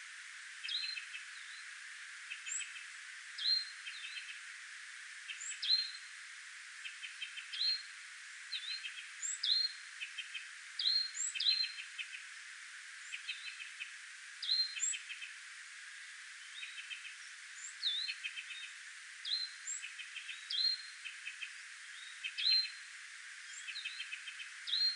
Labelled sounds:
Coal Tit (Periparus ater)
- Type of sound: call